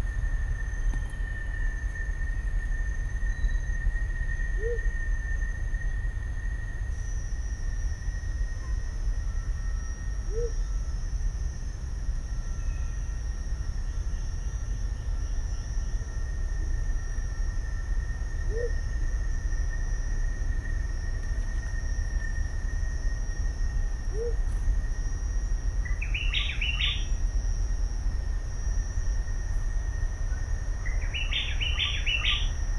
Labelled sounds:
Whooping Motmot (Momotus subrufescens)
- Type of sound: song